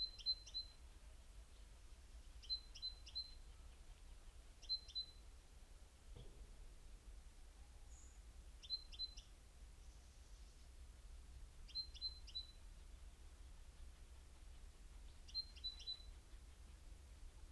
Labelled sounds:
Great Tit (Parus major)
- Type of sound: call